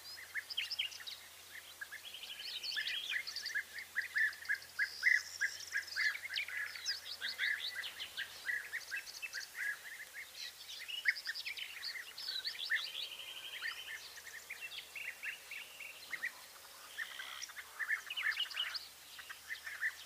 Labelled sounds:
European Bee-eater (Merops apiaster)